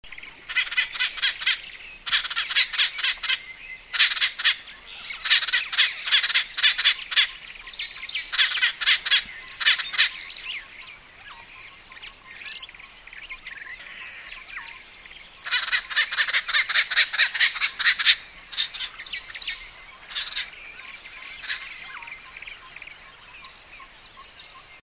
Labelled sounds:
Arrow-marked Babbler (Turdoides jardineii)
- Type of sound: call
- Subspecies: emini
- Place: Lake Mburo National Park, Uganda
- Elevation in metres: 1255
- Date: 2015-09-13 09:25